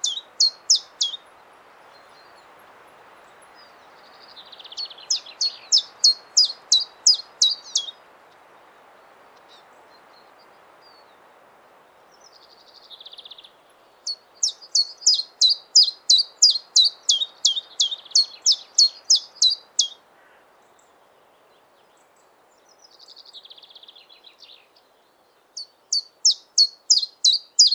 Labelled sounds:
Common Chiffchaff (Phylloscopus collybita)
- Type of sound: song